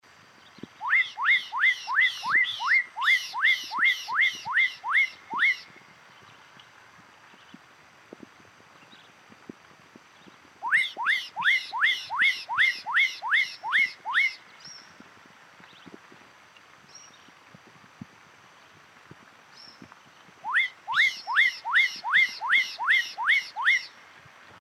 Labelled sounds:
Black-capped Donacobius (Donacobius atricapilla)
- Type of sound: song
- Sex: female, male
- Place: Rio Branco, Itanhaém, São Paulo, Brazil
- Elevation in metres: 10
- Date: 2016-12-15 10:30